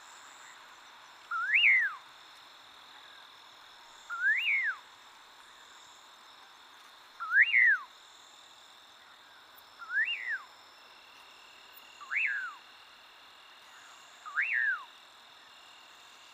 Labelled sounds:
Pauraque (Nyctidromus albicollis)
- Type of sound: song